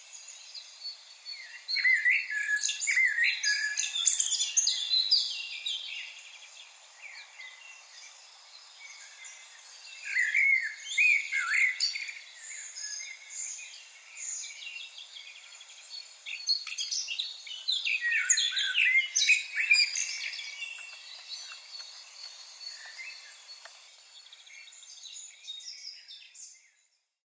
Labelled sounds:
Common Blackbird (Turdus merula)
- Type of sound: song